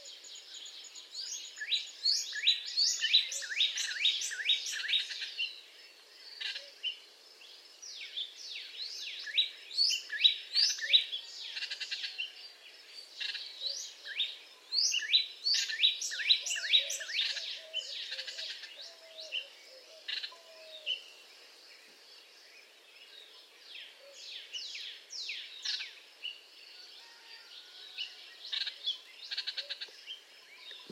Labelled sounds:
Streak-backed Oriole (Icterus pustulatus)